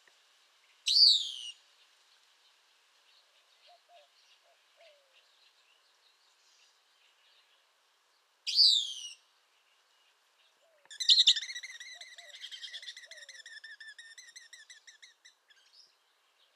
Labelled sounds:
Thick-billed Kingbird (Tyrannus crassirostris)